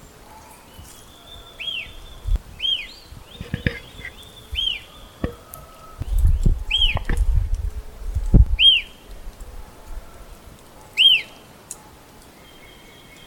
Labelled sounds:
Chilean Elaenia (Elaenia chilensis)
- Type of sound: song